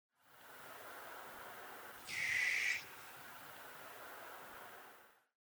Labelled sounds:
American Barn Owl (Tyto furcata)
- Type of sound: call
- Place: Otay Mesa area, San Diego, California, United States
- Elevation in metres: 80
- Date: 2012-12-07 05:31